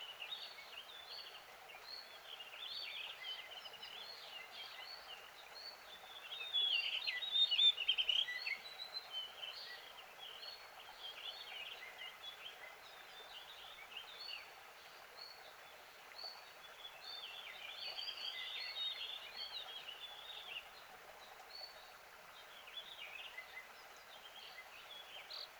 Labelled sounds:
Blue Rock Thrush (Monticola solitarius)